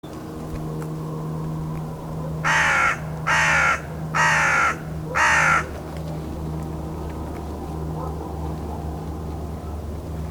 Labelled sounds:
Hooded Crow (Corvus cornix)
- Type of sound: call
- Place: Mumra, Ikryaninsky District, Astrakhan Oblast, Russian Federation
- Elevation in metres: -30
- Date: 2021-10-01 08:00